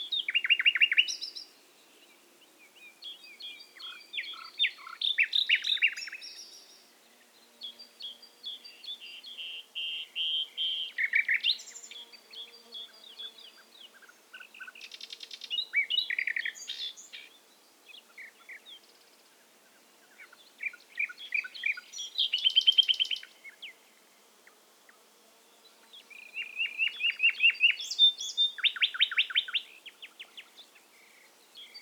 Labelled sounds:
Common Nightingale (Luscinia megarhynchos)
- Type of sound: song